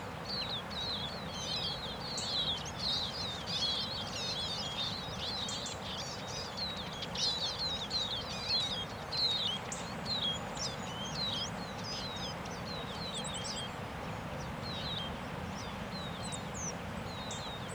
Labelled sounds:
Eurasian Siskin (Spinus spinus)
- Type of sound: flight call
- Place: Carolles, Manche, Normandie, France
- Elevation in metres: 40
- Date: 2021-10-25 09:00